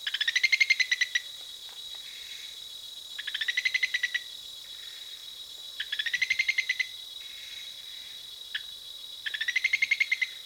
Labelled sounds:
White-eyed Tody-Tyrant (Hemitriccus zosterops)
- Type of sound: call?